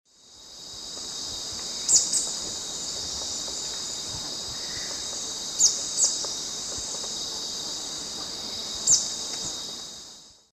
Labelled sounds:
Purple Honeycreeper (Cyanerpes caeruleus)
- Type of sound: call
- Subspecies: microrhynchus
- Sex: male
- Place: Orellana: 'Tiputini Biodiversity Station', Ecuador
- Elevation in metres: 235